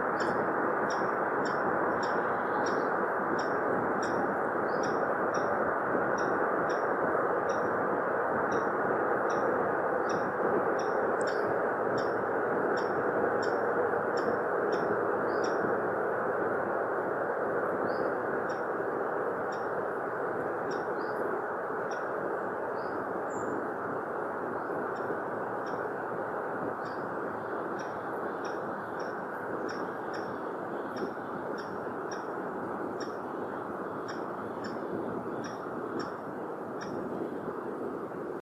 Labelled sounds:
Grey-headed Woodpecker (Picus canus)